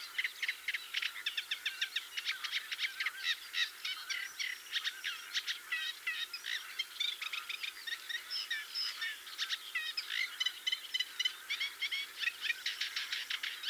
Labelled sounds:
Eurasian Reed Warbler (Acrocephalus scirpaceus)
- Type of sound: song